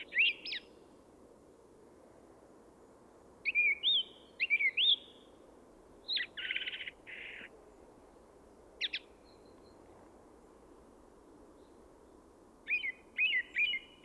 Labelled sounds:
Song Thrush (Turdus philomelos)
- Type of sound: song